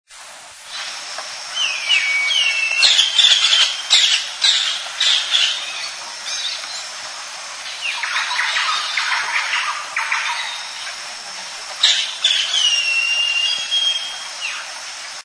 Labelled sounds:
Slate-colored Hawk (Buteogallus schistaceus)
- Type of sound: song
- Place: Puesto Limonal, Parque Nacional Manu, Madre de Dios, Peru
- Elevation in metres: 650
- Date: 2006-09-22